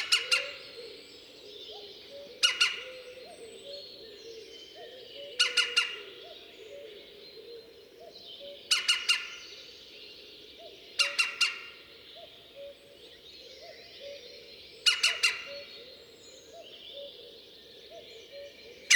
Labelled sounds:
European Green Woodpecker (Picus viridis)
- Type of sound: alarm call